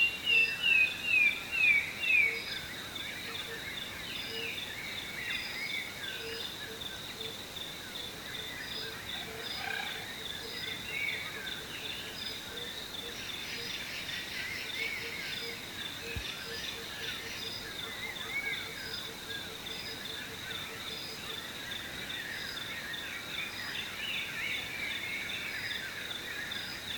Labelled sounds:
African Broadbill (Smithornis capensis)